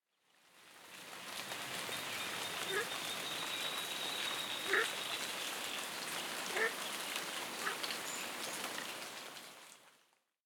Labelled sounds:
Chestnut Teal (Anas castanea)
- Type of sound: call
- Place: Royal National Park, New South Wales, Australia
- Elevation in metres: 30
- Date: 2015-01-11 17:00
- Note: Soft contact calls from a pair with ducklings